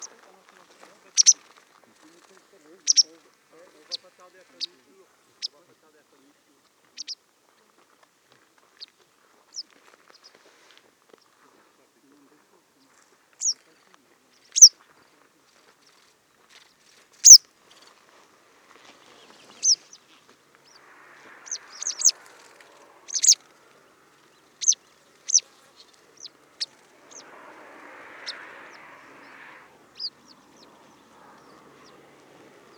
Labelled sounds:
White Wagtail (Motacilla alba)
- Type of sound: flight call
- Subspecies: personata
- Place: Altanteel, Zereg, Khovd, Mongolia
- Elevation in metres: 1100
- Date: 2022-09-02 09:30